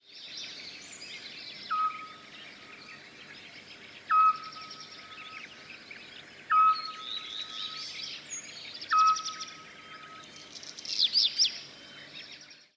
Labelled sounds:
Eurasian Scops Owl (Otus scops)
- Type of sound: song
- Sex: male
- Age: adult
- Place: Barjac, Gard, Occitanie, France
- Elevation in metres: 170
- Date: 2020-05-23 05:00